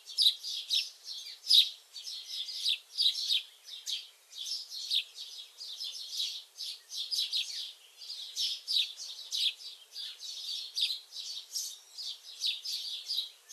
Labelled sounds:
House Sparrow (Passer domesticus)